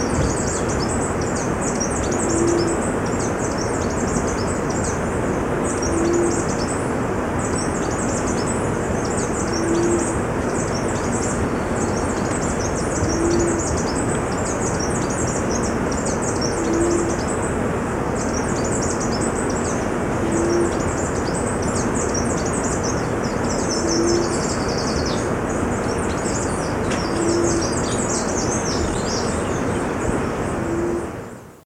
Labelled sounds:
Blue-backed Conebill (Conirostrum sitticolor)
- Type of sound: song